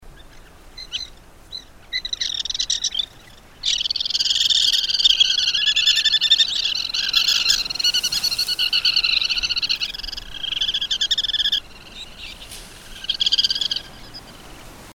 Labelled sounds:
Black Turnstone (Arenaria melanocephala)
- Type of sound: call
- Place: North Jetty, Ocean Shores, Grays Harbor Co., Washington, United States
- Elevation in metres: 0
- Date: 2011-12-24 10:00
- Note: calls from a large flock of birds right before flushing